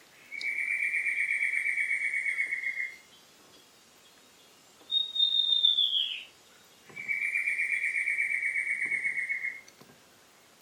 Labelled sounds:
Tapajos Fire-eye (Pyriglena similis)
- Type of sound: song
- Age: adult
- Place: Sinop, Cascalheiras - Mato Grosso, Brazil
- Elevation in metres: 340
- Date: 2022-09-18 8:10
- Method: in the hand